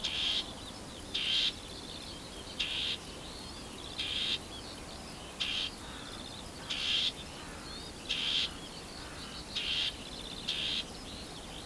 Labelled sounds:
Common Whitethroat (Curruca communis)
- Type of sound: alarm call